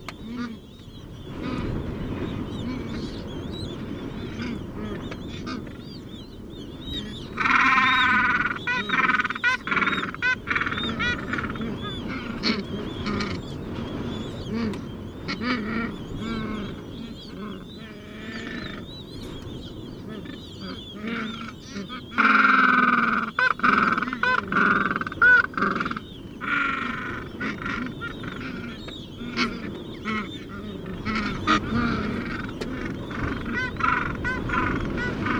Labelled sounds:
Gentoo Penguin (Pygoscelis papua)
- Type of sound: call